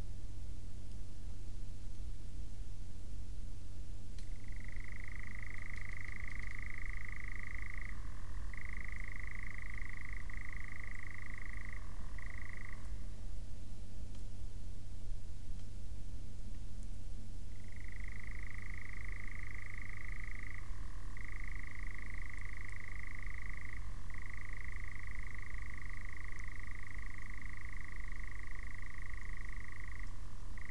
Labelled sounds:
European Nightjar (Caprimulgus europaeus)
- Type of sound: song